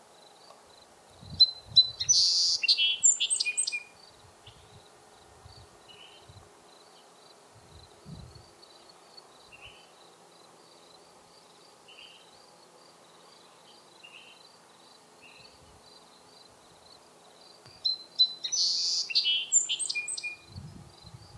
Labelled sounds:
Song Sparrow (Melospiza melodia)
- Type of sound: song
- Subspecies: heermanni
- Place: Babel Slough, Yolo County, California, United States
- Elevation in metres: 10
- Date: 2020-05-25 07:00